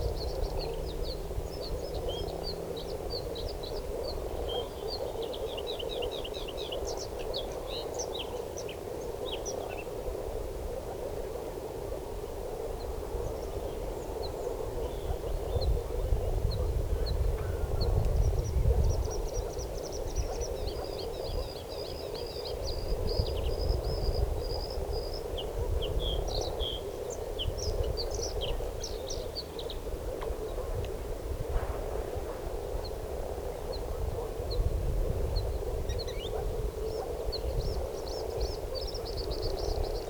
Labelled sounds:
Bluethroat (Luscinia svecica)
- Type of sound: song